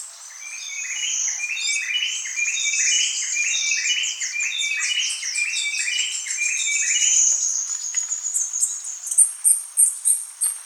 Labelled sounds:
Grey-breasted Wood Wren (Henicorhina leucophrys)
- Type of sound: song
- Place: San Miguel de los Bancos (near Los Bancos), Los Bancos Canton, Pichincha, Ecuador
- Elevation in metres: 1200
- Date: 2023-09-18 15:30